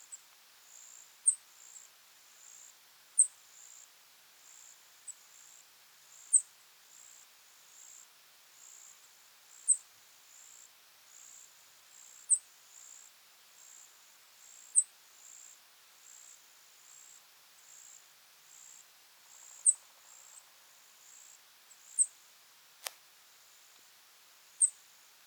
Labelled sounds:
Bachman's Sparrow (Peucaea aestivalis)
- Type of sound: call